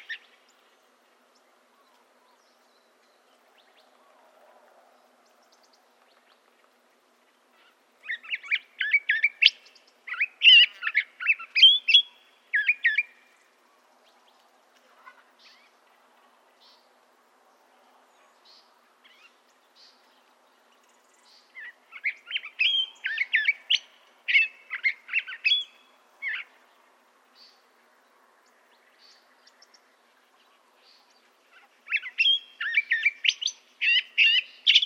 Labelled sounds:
Curve-billed Thrasher (Toxostoma curvirostre)